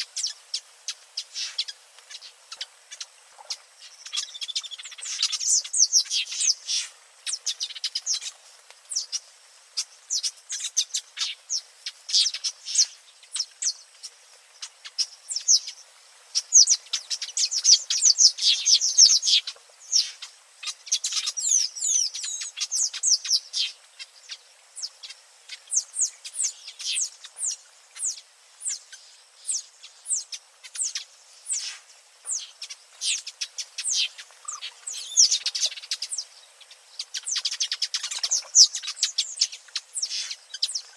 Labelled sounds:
Black-headed Weaver (Ploceus melanocephalus)